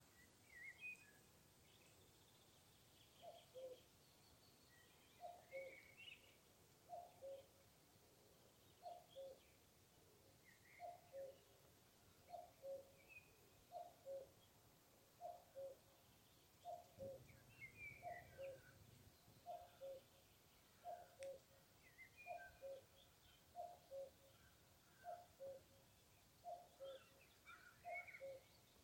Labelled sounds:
Common Cuckoo (Cuculus canorus)
- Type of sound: song
- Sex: male
- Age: adult
- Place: Vallentuna Municipality, Stockholms län, Sweden
- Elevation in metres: 0
- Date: 2021-05-21 10:30
- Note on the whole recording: Recording has been shortened